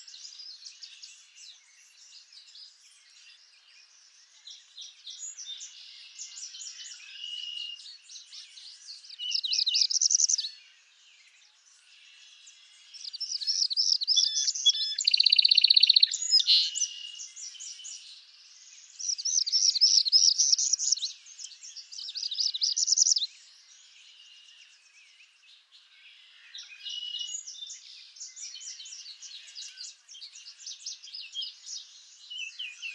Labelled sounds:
Northern Parula (Setophaga americana)
- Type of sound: song